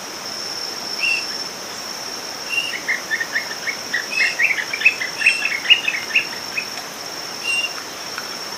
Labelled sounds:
Yellow Tyrannulet (Capsiempis flaveola)
- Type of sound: song
- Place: Fazenda Grotão, Planaltina, Brasilia, Distrito Federal, Brazil
- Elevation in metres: 1000
- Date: 2022-04-09 16:15